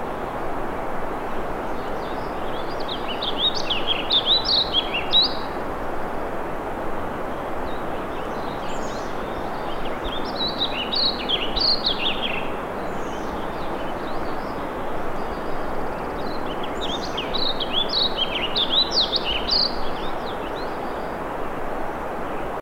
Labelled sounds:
Warbling Vireo (Vireo gilvus)
- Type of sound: song